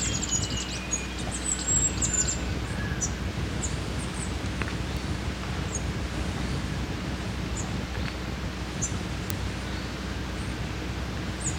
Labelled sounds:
Blue-capped Tanager (Sporathraupis cyanocephala)
- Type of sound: song